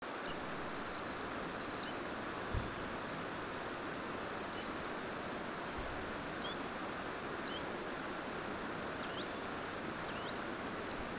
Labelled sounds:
Greyish-crowned Leafbird (Chloropsis lazulina)
- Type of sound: call
- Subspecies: melliana
- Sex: male
- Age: adult
- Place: Fuzhou, Fujian, China
- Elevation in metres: 50
- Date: 2023-01-18 16:54